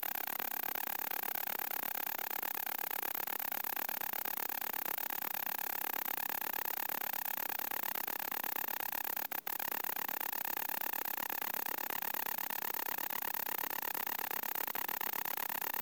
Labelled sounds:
Anelytra tristellata
- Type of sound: calling song